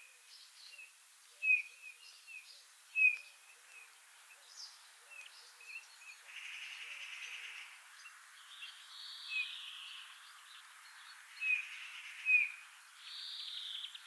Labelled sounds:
Eurasian Bullfinch (Pyrrhula pyrrhula)
- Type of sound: call